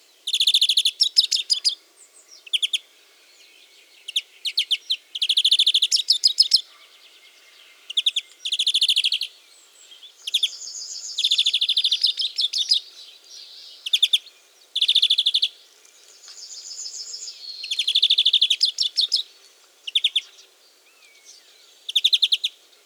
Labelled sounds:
European Greenfinch (Chloris chloris)
- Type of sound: crystallized song, song
- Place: Włodawa (near Żłobek), włodawski, lubelskie, Poland
- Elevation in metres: 160
- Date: 2019-03-21 09:00